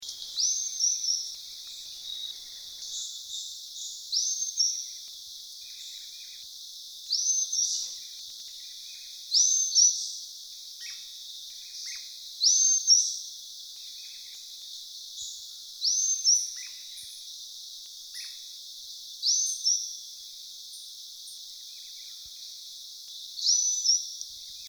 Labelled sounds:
Buff-throated Purpletuft (Iodopleura pipra)
- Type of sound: Song
- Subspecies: leucopygia
- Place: Brazil Boa Nova, Wet Forest, state of Bahia, Brazil
- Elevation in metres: 800
- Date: 2011-07-14